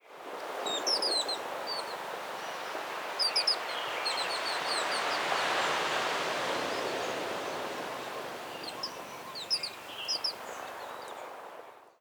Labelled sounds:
Reunion Grey White-eye (Zosterops borbonicus)
- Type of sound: call
- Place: Forêt Domaniale de Saint-Paul, Saint-Paul, Reunion Island, France
- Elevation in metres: 10
- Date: 2017-09-25 08:45